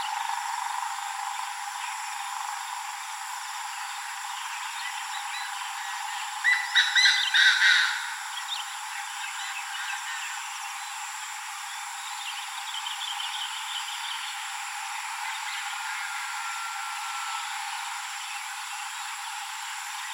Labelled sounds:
Chinese Francolin (Francolinus pintadeanus)
- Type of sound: call